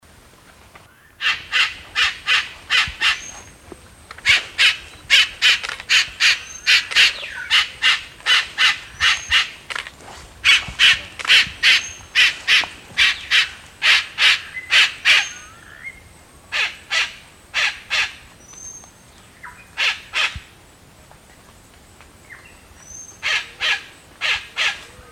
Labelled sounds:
Solomons Cockatoo (Cacatua ducorpsii)
- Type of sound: call
- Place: Mt Austen, Guadalcanal, Solomon Islands
- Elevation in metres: 360
- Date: 2006-12-10 06:20
- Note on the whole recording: Tape ref. B 284-300, 302-311